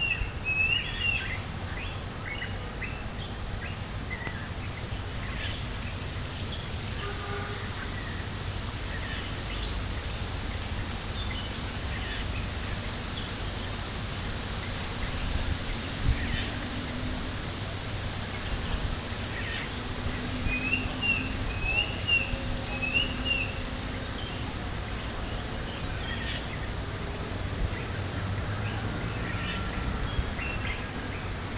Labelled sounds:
Klaas's Cuckoo (Chrysococcyx klaas)
- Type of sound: song